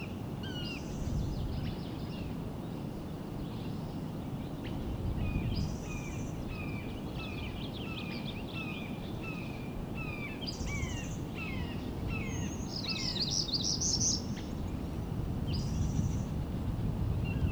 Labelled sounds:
Northern Parula (Setophaga americana)
- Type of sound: song